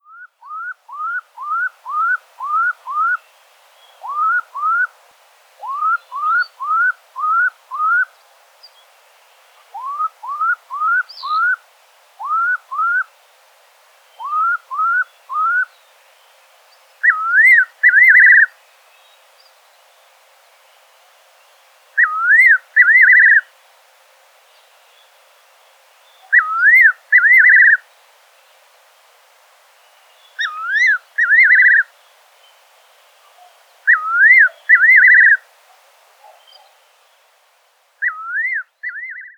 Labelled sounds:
Fiery-necked Nightjar (Caprimulgus pectoralis)
- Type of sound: call, song
- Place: Camdeboo National Park (near Graaff-Reinet), Western District, Eastern Cape, South Africa
- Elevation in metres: 750
- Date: 2019-09-25 06:30
- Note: Wind-up call and normal song. Along Sunday's river